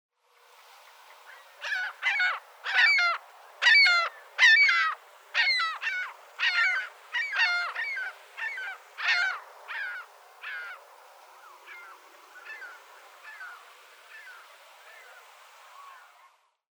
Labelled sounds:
Ring-billed Gull (Larus delawarensis)
- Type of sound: flight call
- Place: Ramer Lake, Calipatria, Imperial County, California, United States
- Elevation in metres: -50
- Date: 2013-02-27 15:37
- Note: from a flock flying around the lake